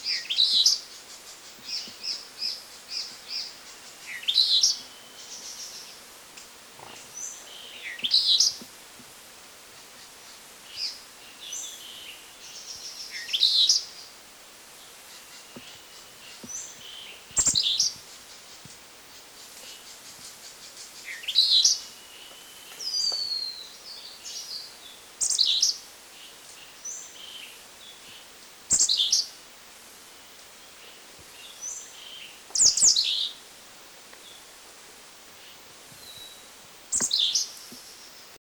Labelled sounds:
Yellow-throated Euphonia (Euphonia hirundinacea)
- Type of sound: song